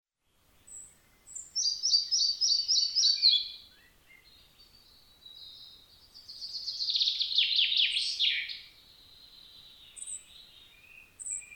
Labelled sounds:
Red-breasted Flycatcher (Ficedula parva)
- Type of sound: song
- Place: Skarbo, Vendelsjön, Uppland, Sweden
- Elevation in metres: 50
- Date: 2010-06-06 12:00
- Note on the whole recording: Adult male. Same bird as XC83627 and XC83628. There was also a female and they were looking for a nesting hole. They eventually successfully bred here